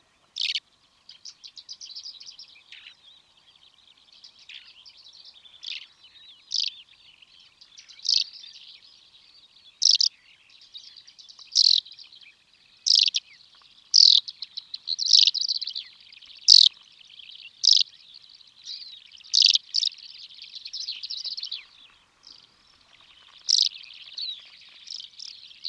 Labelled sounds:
Mediterranean Short-toed Lark (Alaudala rufescens)
- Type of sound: flight call
- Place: Campo de Belchite (near Codo), Zaragoza, Aragon, Spain
- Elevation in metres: 260
- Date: 2022-05-19 06:00